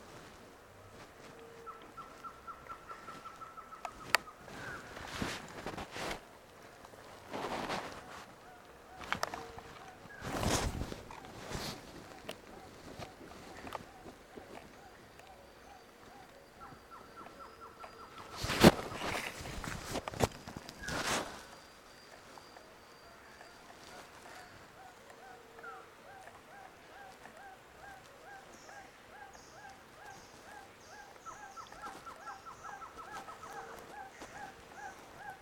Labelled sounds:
Black Antshrike (Thamnophilus nigriceps)
- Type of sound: song
- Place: Colosó, Sucre, Colombia
- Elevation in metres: 170
- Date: 2017-02-25 09:30